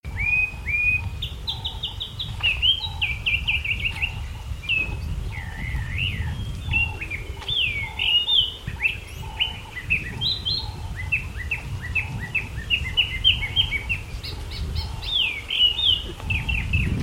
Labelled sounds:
Bearded Scrub Robin (Cercotrichas quadrivirgata)
- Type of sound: song
- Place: Road from Pafuri Picnic Area to Crook's Corner, Limpopo, South Africa
- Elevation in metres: 200
- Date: 2015-12-15 06:30
- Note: Bird calling from a large tree in the early morning in summer